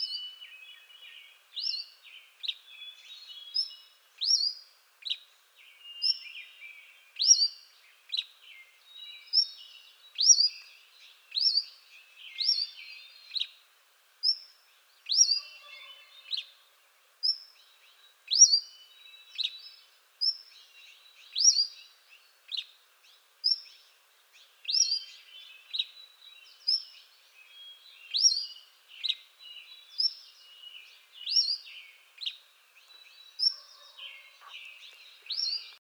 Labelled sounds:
Cordilleran Flycatcher (Empidonax occidentalis)
- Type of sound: dawn song